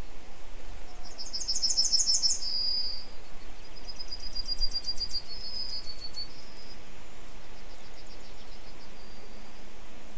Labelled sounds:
Yellowhammer (Emberiza citrinella)
- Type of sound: song